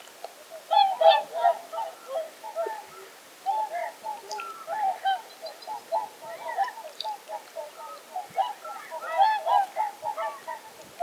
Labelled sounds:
Whooper Swan (Cygnus cygnus)
- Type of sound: call, song
- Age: adult
- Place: Greifswald, Mecklenburg-Vorpommern, Frätow, Germany
- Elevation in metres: 0
- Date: 2020-12-21 15:14
- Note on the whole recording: About 80 ind. swimming in a small bay and calling. They were excited when a new group arrived. Tascam DR-100MkIII + 40cm parabola. wav: 48kHz, 16bit, 2m30s; mp3: 320kbps, HP 400Hz 12dB, NR 12dB